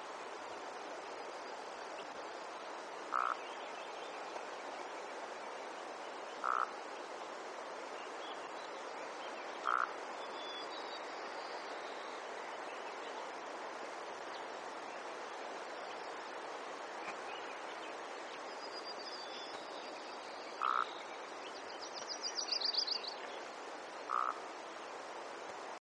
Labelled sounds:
Northern Raven (Corvus corax)
- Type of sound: call